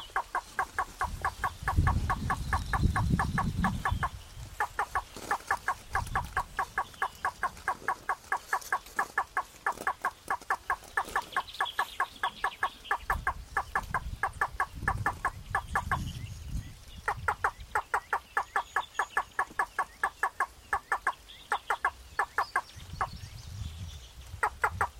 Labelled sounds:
Slender-billed Flufftail (Sarothrura watersi)
- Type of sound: song
- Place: Mananara Lodge, Anjozorobe, Madagascar
- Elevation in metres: 1300